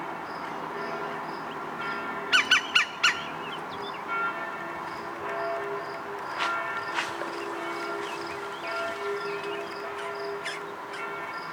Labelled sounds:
European Green Woodpecker (Picus viridis)
- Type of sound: call